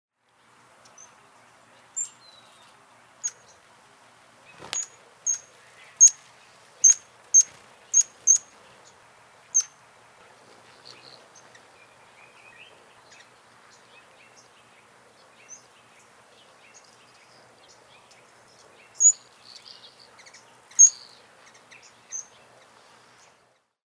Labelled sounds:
Blue-throated Mountaingem (Lampornis clemenciae)
- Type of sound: flight call
- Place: Cave Creek Ranch, Portal, Cochise County, Arizona, United States
- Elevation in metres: 1500
- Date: 2015-03-30 14:52
- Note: first a pair argued at feeder, then followed by single at feeder, at least one other hummingbird, perhaps Black-chinned